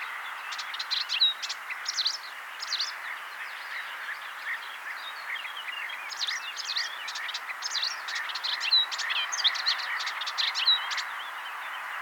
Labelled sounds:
Melodious Warbler (Hippolais polyglotta)
- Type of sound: song